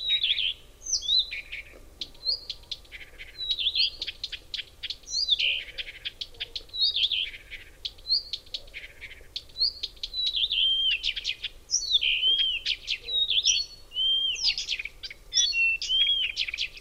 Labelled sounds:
Blyth's Reed Warbler (Acrocephalus dumetorum)